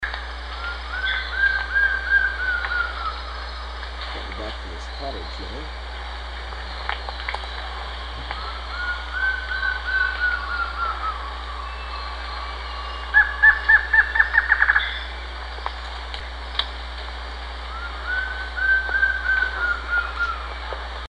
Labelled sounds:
Plumbeous Antvireo (Dysithamnus plumbeus)
- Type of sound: song
- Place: Rio Doce State Park, Minas Gerais, Brazil
- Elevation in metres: 230
- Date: 2004-07-15
- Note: in response to playback of its song